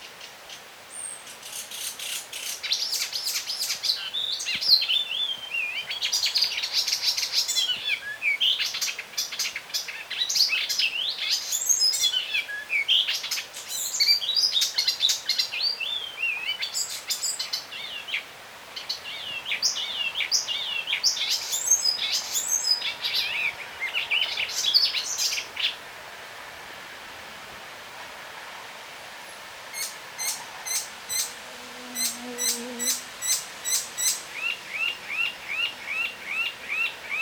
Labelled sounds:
Icterine Warbler (Hippolais icterina)
- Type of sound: song